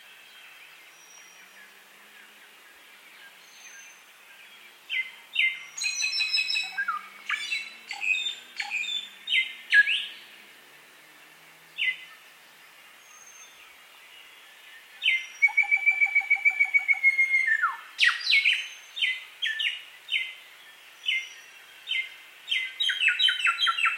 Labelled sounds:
Bare-throated Whistler (Pachycephala nudigula)
- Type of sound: song